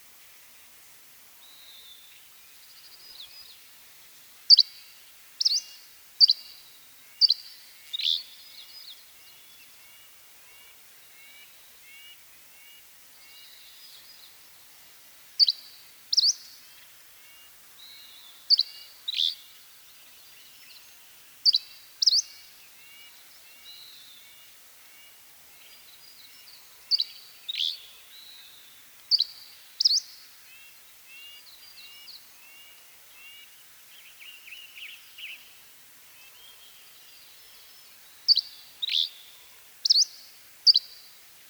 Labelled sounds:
American Dusky Flycatcher (Empidonax oberholseri)
- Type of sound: song